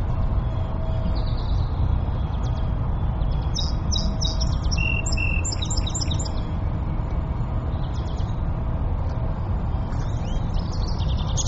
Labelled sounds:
Song Sparrow (Melospiza melodia)
- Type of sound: song